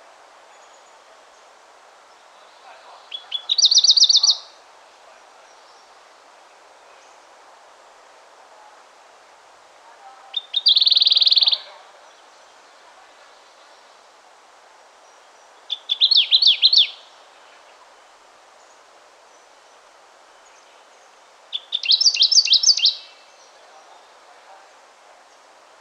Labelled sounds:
Grey-crowned Warbler (Phylloscopus tephrocephalus)
- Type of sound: song